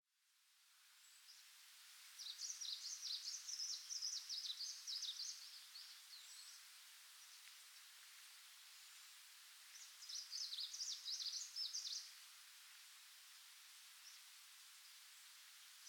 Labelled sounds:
Greenish Warbler (Phylloscopus trochiloides)
- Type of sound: song
- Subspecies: viridanus
- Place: Ekologiälyq (near Almaty), Karasay District, Almaty Province, Kazakhstan
- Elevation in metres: 1400
- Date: 2023-06-11 15:00